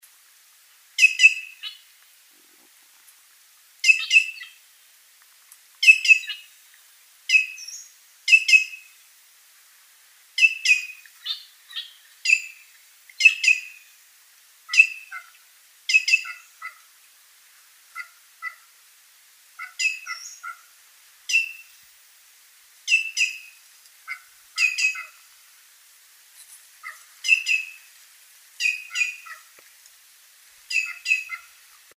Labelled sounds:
White-naped Jay (Cyanocorax cyanopogon)
- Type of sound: call
- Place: Lençóis, Chapada Diamantina, Bahia, Brazil
- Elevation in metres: 440
- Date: 2011-08-13